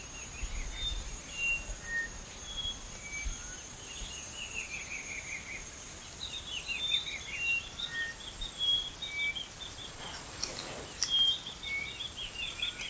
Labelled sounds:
Brown-throated Wattle-eye (Platysteira cyanea)
- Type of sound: song
- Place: Bakoumba, Lekoko, Haut-Ogooue, Gabon
- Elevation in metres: 600
- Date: 2021-09-14 12:04